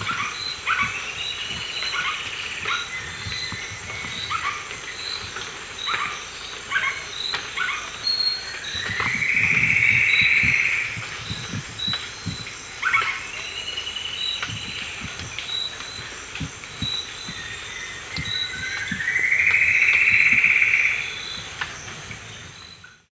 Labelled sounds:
Plumbeous Antbird (Myrmelastes hyperythrus)